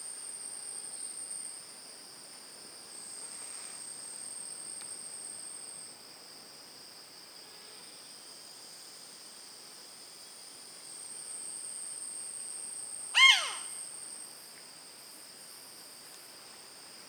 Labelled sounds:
Guianan Cock-of-the-rock (Rupicola rupicola)